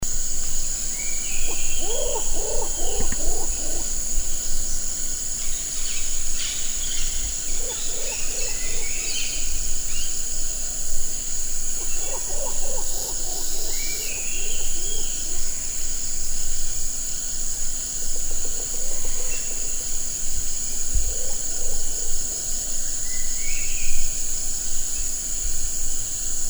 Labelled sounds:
Green Imperial Pigeon (Ducula aenea)
- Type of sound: song
- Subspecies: paulina
- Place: Togian: hills near Wakai, Indonesia
- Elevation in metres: 80
- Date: 2011-06-21 17:00